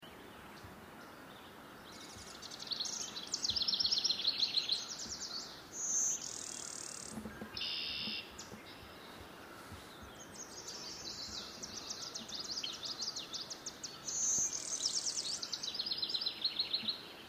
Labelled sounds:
Blue-winged Warbler (Vermivora cyanoptera)
- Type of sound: song
- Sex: male
- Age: adult
- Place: Harmony (near Panama), Chautauqua County, New York, United States
- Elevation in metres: 440
- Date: 2021-05-17 07:30
- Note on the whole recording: No filtering, normalizing nor noise reduction used. Background Species: House Wren, Gray Catbird, American Crow, Northern Cardinal, Red-winged Blackbird, Chestnut-sided Warbler, Canada Goose, Veery, Common Yellowthroat, Yellow-bellied Sapsucker, Red-shouldered Hawk, Yellow Warbler